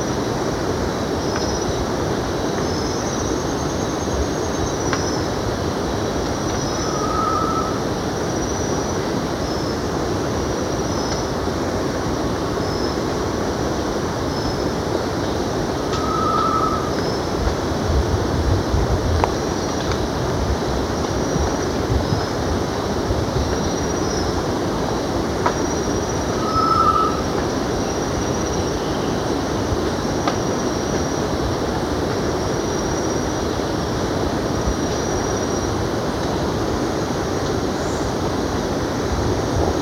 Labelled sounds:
Grey Tinamou (Tinamus tao)
- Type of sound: female song